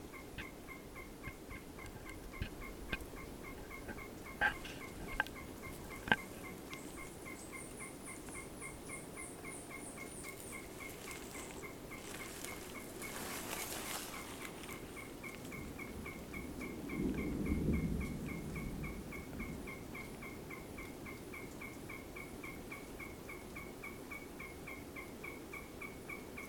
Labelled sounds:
Long-tailed Tapaculo (Scytalopus micropterus)
- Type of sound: call